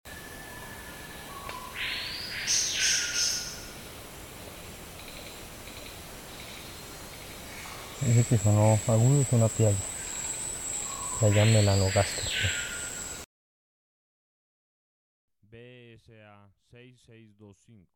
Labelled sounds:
Black-bellied Cuckoo (Piaya melanogaster)
- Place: PNN Chiribiquete, cunaré- Amú, Colombia
- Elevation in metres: 350
- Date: 2001-01-02